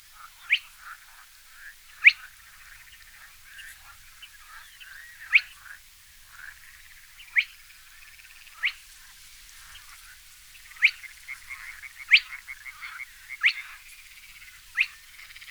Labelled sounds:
Spotted Crake (Porzana porzana)
- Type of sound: song
- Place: Graignes-Mesnil-Angot, Manche, Normandie, France
- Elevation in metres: 0
- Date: 2018-04-24 22:05